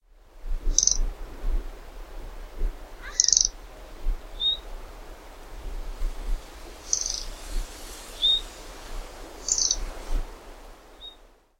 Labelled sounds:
Red-breasted Flycatcher (Ficedula parva)
- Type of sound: alarm call, call
- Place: Utö, Parainen, Varsinais-Suomi, Finland
- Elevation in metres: 0
- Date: 2008-09-20 07:00